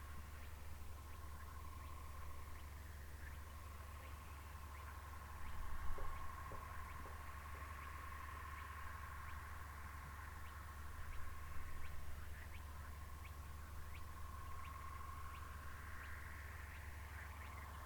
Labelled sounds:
Spotted Crake (Porzana porzana)
- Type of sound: song